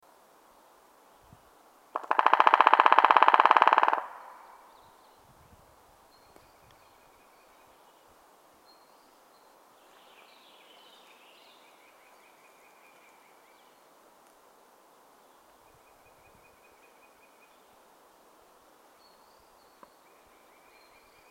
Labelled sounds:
Black-backed Woodpecker (Picoides arcticus)
- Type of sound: drumming
- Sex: male
- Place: Mammoth Lakes, Mono County, California, United States
- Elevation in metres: 2300
- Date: 2015-05-20 08:45